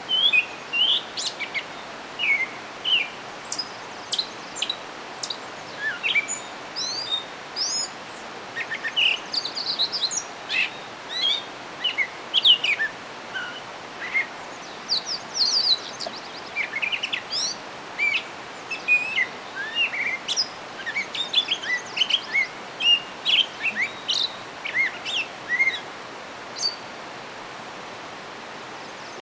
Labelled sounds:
Grey Catbird (Dumetella carolinensis)
- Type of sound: song